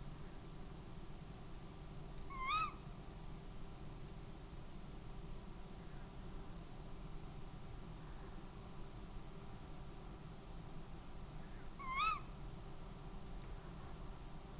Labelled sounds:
Tawny Owl (Strix aluco)